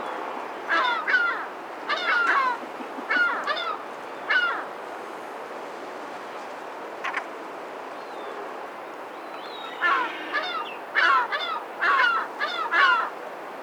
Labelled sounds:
Kelp Gull (Larus dominicanus)
- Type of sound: call